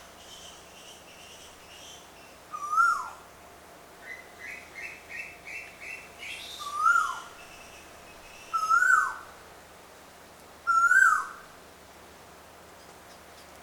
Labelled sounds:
Asian Koel (Eudynamys scolopaceus)
- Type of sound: call